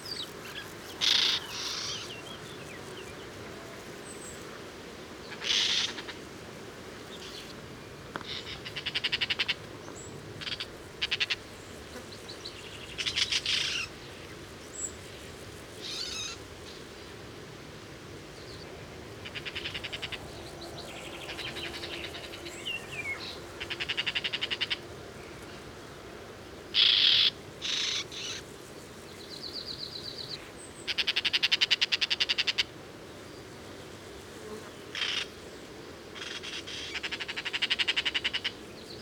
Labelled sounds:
Woodchat Shrike (Lanius senator)
- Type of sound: alarm call